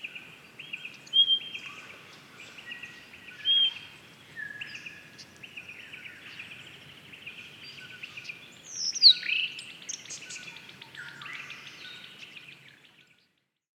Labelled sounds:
Brown Thornbill (Acanthiza pusilla)